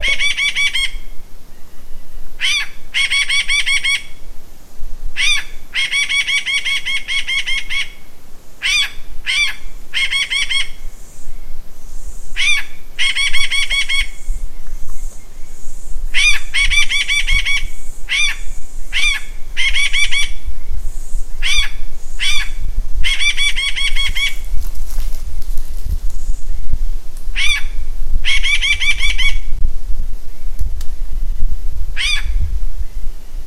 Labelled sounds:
Northern Mountain Cacique (Cacicus leucoramphus)
- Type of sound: alarm call, call
- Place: AICA La Patasola, Vereda Boquía, Salento, Quindio, Colombia
- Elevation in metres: 2300
- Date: 2012-07-22 14:30
- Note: Ref OHM100U. Rewritten to XC128609. A Group of five birds two in Pinus plantation. 10-40m to Mic. Montane Forest